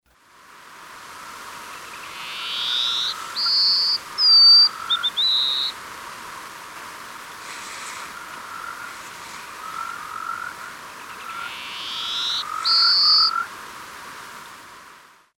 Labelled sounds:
Plain-colored Seedeater (Catamenia inornata)
- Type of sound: song
- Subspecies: minor
- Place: Cotopaxi: Laguna de Limpiopungo, Ecuador
- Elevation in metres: 3850